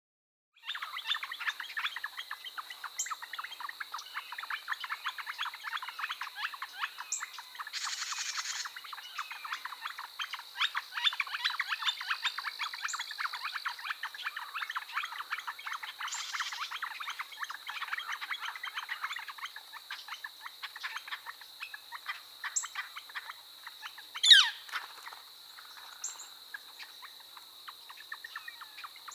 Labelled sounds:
Northern Flicker (Colaptes auratus)
- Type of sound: call
- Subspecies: auratus
- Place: Coastal Prairie Trail, Flamingo, Everglades National Park, Florida, United States
- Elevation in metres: 0
- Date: 2014-01-26 08:16
- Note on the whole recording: calls not ID'd to sex, three flickers present and at least two were males two flickers are arguing through the recording while the other looks on